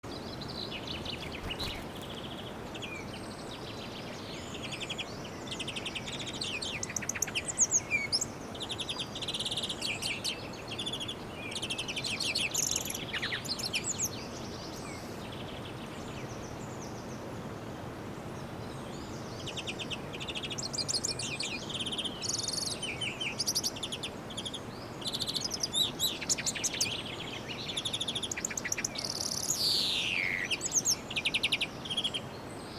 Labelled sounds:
European Greenfinch (Chloris chloris)
- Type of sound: call, song
- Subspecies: bilkevitchi
- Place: Sym, Astara, Azerbaijan
- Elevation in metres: 500
- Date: 2019-04-17 18:00